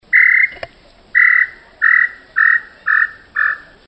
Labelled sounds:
Tataupa Tinamou (Crypturellus tataupa)
- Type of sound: song
- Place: Saquarema, Rio de Janeiro, Brazil
- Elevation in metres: 10
- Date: 2013-02-09 15:00